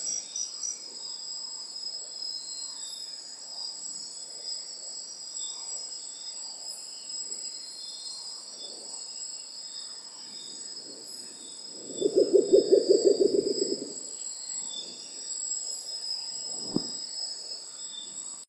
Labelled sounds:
Band-bellied Owl (Pulsatrix melanota)
- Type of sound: song